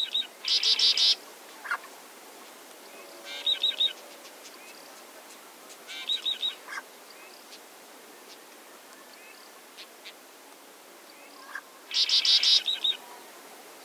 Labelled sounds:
Somali Fiscal (Lanius somalicus)
- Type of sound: song